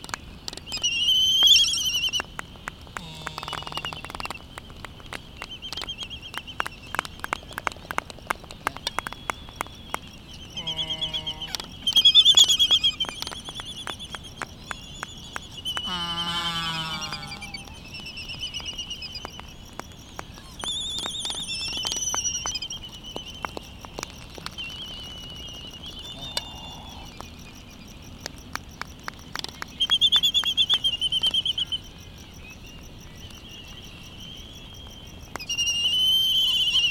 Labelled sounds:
Laysan Albatross (Phoebastria immutabilis)